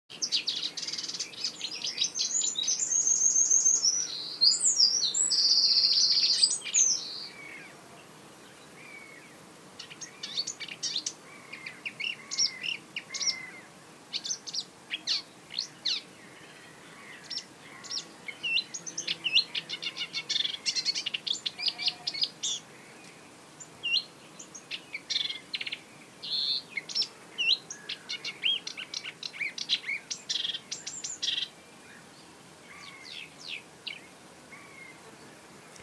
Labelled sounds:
Marsh Warbler (Acrocephalus palustris)
- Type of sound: song
- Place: Norwick on Unst, United Kingdom
- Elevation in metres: 40
- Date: 2020-06-10 08:30